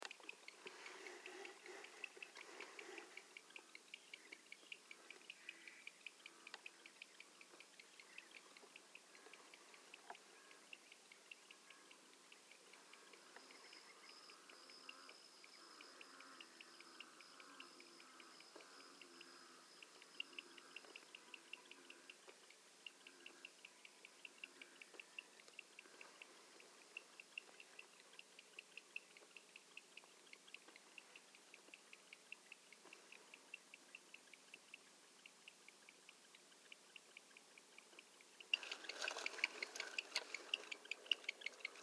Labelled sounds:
American Barn Owl (Tyto furcata)
- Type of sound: call
- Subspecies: pratincola
- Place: Whitewater Draw WA, near McNeal, Cochise Co, Arizona, United States
- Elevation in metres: 1200
- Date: 2020-04-30 02:14
- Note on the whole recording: interval shortened at 0:39; not seen; clicking given in flight; one call after 1:03